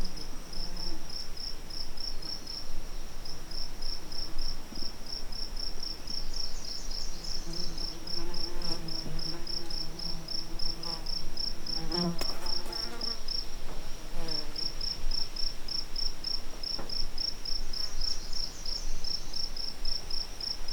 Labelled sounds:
Canada Warbler (Cardellina canadensis)
- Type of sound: song